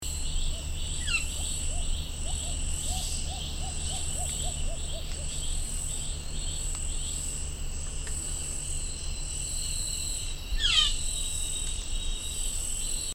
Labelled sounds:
Micronesian Starling (Aplonis opaca)
- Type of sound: call
- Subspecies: orii
- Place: near Point Mgeremdiu, Rock Islands, Palau
- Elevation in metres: 110